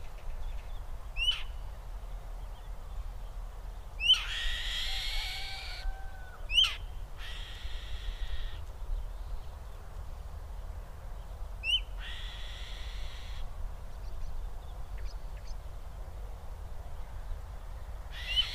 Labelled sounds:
Black-winged Kite (Elanus caeruleus)
- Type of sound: alarm call